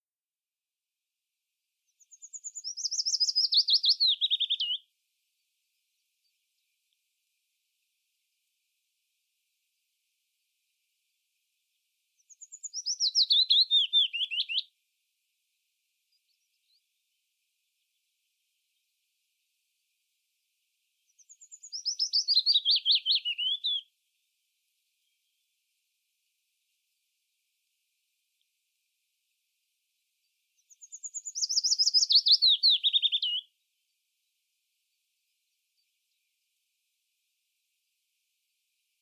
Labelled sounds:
Willow Warbler (Phylloscopus trochilus)
- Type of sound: song
- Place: Essen, Düsseldorf, Nordrhein-Westfalen, Germany
- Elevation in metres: 60
- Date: 2017-04-10 12:00